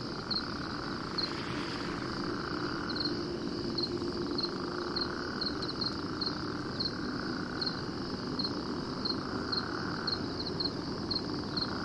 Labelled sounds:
Lichtenstein's Sandgrouse (Pterocles lichtensteinii)